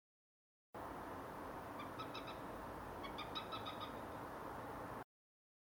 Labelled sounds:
Common Moorhen (Gallinula chloropus)
- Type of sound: nocturnal flight call
- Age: adult
- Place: U Joli. Nowacki W. (near Poznań), Poznań, Wielkopolskie, Poland
- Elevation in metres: 80
- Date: 2021-04-21 03:30